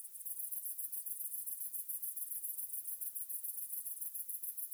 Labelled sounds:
Great Green Bush-cricket (Tettigonia viridissima)
- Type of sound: calling song
- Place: Plasmolen, Riethorsterweg, achter zwemvijver, Netherlands
- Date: 2023-06-26